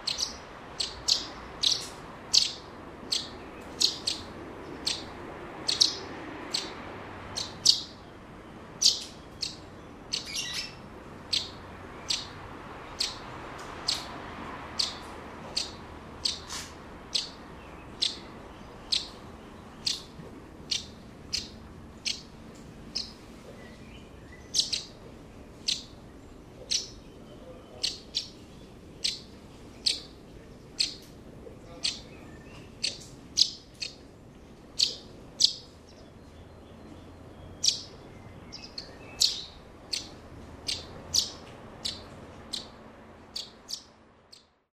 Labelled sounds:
Eurasian Crag Martin (Ptyonoprogne rupestris)
- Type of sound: begging call